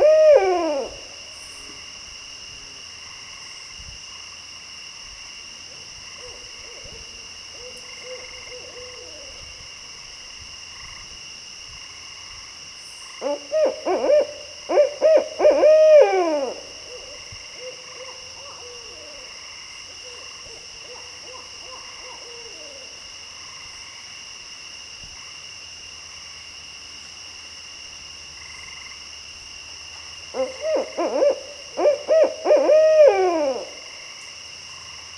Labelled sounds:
Barred Owl (Strix varia)